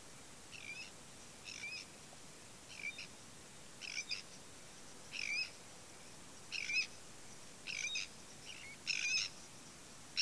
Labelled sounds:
Sandwich Tern (Thalasseus sandvicensis)
- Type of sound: nocturnal flight call